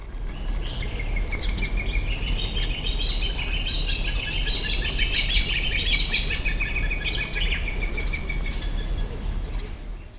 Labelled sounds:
African Pied Hornbill (Lophoceros fasciatus)
- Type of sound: song
- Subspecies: fasciatus
- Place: Botanical Gardens Entebbe, Wakisso District, Uganda
- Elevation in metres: 1100
- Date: 2013-06-07 16:30
- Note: Two birds calling from tree tops